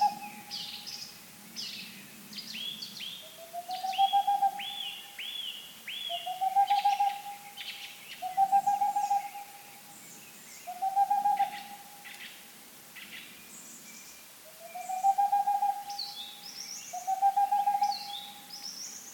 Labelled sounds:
Boreal Owl (Aegolius funereus)
- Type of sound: song